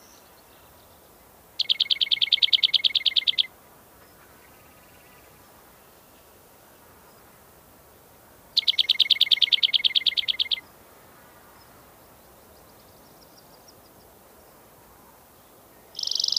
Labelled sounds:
Rock Wren (Salpinctes obsoletus)
- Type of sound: song